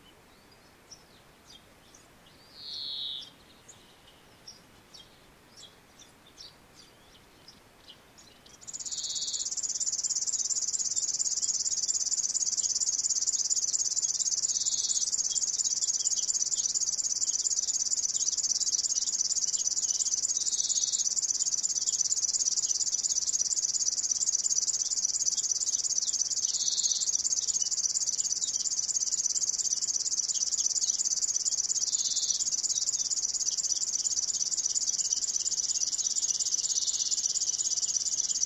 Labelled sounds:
River Warbler (Locustella fluviatilis)
- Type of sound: song